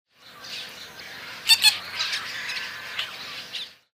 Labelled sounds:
Tricolored Blackbird (Agelaius tricolor)
- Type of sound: flight call
- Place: Jacumba Hot Springs, pond and marsh, San Diego County, California, United States
- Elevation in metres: 850
- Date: 2015-04-19 10:38